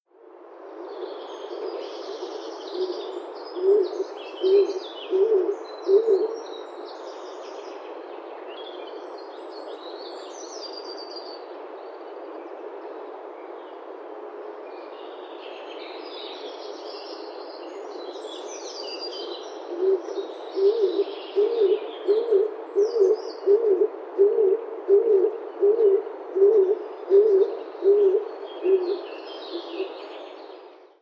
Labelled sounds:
Stock Dove (Columba oenas)
- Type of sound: song
- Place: Riesewohld, Dithmarschen, Schleswig-Holstein, Germany
- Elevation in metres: 33
- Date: 2007-05-03
- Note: in mixed forest with old beeches